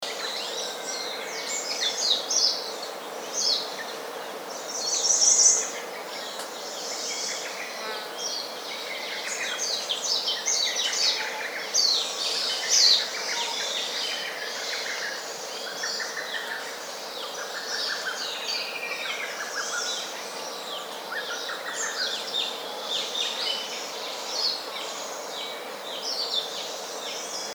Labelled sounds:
Warbling White-eye (Zosterops japonicus)
- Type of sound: call
- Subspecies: stejnegeri
- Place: Miyake-jima, lakeside (2), Japan
- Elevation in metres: 60
- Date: 2013-06-18 12:00